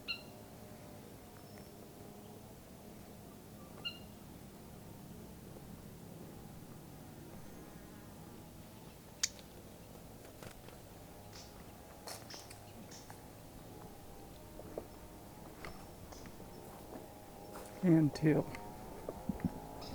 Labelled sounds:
Brown-capped Fantail (Rhipidura diluta)
- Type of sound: call